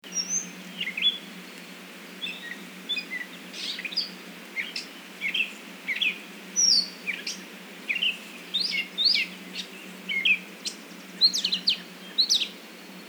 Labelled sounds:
Grey Catbird (Dumetella carolinensis)
- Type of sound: song
- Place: Elsen's Hill, DuPage County, Illinois, United States
- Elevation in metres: 240
- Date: 2017-05-19 06:30